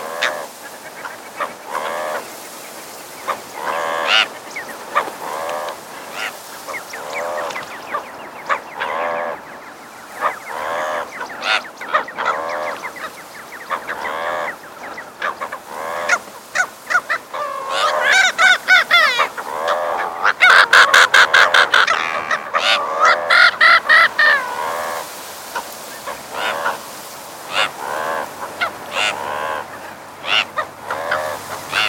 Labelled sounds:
Slender-billed Gull (Chroicocephalus genei)
- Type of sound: call